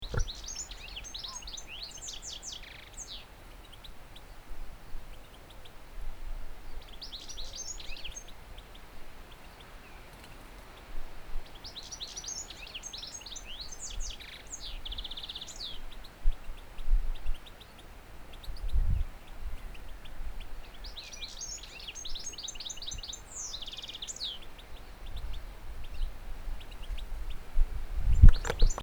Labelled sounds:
European Goldfinch (Carduelis carduelis)
- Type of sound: call, song
- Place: Great Britain (near Caldecott), Leicestershire, England, United Kingdom
- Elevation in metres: 70
- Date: 2019-07-20 10:00